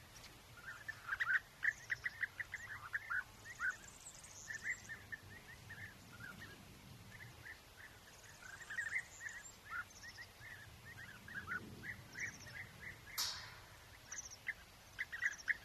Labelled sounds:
European Bee-eater (Merops apiaster)